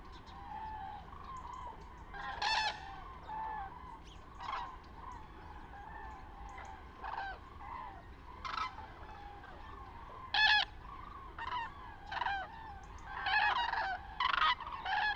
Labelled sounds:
Common Crane (Grus grus)